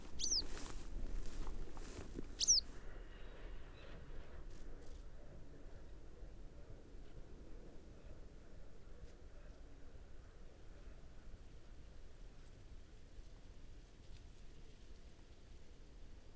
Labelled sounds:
Western Yellow Wagtail (Motacilla flava)
- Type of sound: call, flight call
- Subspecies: flavissima
- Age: adult
- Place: Ryedale District (near West Lutton), North Yorkshire, England, United Kingdom
- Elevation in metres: 110
- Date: 2020-07-29 06:21